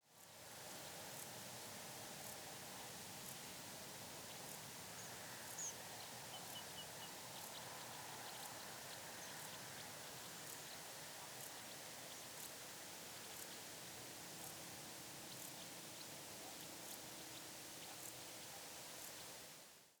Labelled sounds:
Red Crossbill (Loxia curvirostra)
- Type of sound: flight call
- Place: Cordes-sur-Ciel, Tarn, Occitanie, France
- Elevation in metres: 280
- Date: 2021-09-12 10:15
- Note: A group of 34 flying high. High-pass filtered (1000 Hz, 12 dB). dc-r302 + clippy em272 + 30 cm parabola